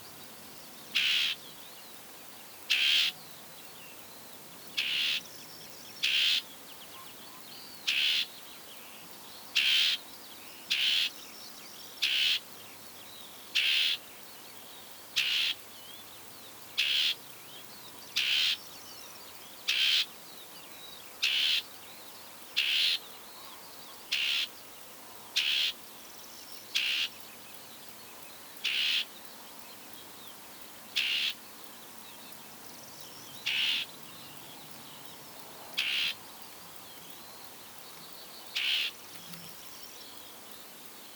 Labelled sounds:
Common Whitethroat (Curruca communis)
- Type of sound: alarm call